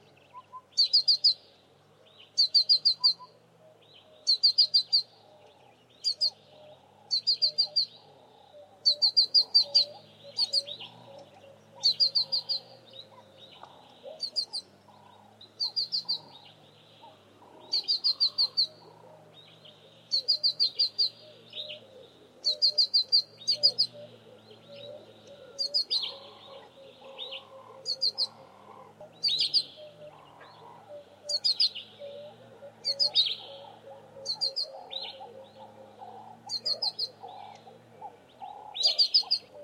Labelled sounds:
Collared Sunbird (Hedydipna collaris)
- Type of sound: call
- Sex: male
- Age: adult
- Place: Makana Local Municipality (near Bathurst), Western District, Eastern Cape, South Africa
- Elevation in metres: 220
- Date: 2021-05-18 07:30
- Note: Bird seen calling from a thick bush in a deep valley as the sun came up on a cold crisp morning in autumn